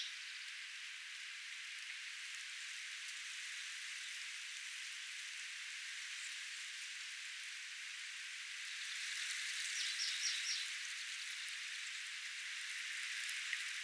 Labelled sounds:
Dusky Warbler (Phylloscopus fuscatus)
- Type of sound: song